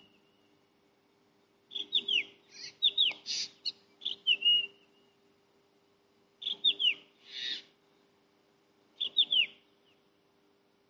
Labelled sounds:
Black Drongo (Dicrurus macrocercus)